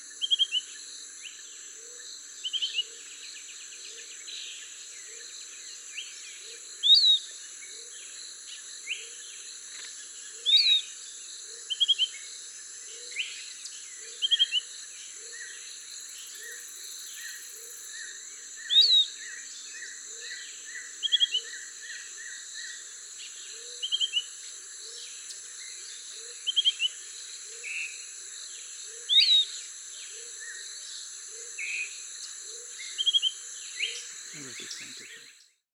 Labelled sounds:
Piratic Flycatcher (Legatus leucophaius)
- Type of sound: song